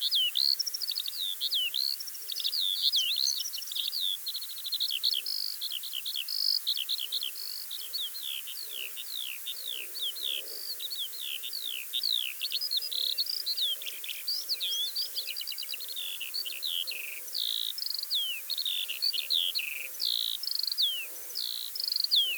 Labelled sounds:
Eurasian Skylark (Alauda arvensis)
- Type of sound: song